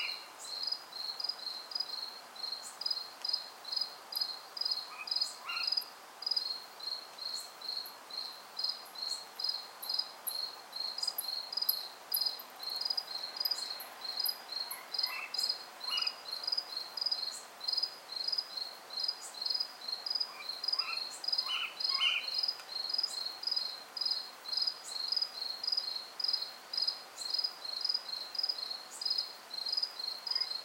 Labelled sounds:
Tawny Owl (Strix aluco)
- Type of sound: call